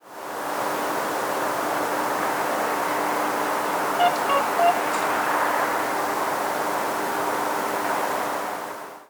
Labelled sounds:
Whooper Swan (Cygnus cygnus)
- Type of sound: nocturnal flight call
- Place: Tartu, Tartu City, Tartu maakond, Estonia
- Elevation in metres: 70
- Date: 2022-10-02 22:30